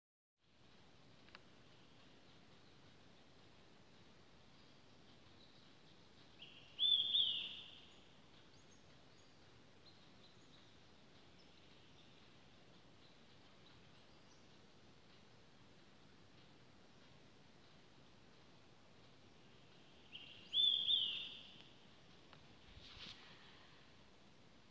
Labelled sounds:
Olive-sided Flycatcher (Contopus cooperi)
- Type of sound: song
- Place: Highlands (near Victoria), Capital, British Columbia, Canada
- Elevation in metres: 220
- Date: 2019-05-18 10:30